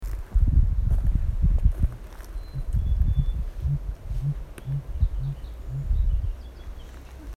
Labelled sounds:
Sooty Grouse (Dendragapus fuliginosus)
- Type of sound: song
- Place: WALKING TRAILS (near Mammoth Lakes), Mono County, California, United States
- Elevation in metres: 2600
- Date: 2022-05-29 07:00